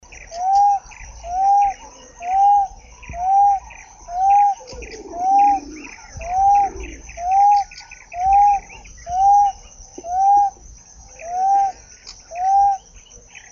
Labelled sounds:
Red-chested Flufftail (Sarothrura rufa)
- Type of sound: call
- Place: South Luangwa National Park Home, Zambia
- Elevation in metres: 510
- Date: 2006-01-02 05:30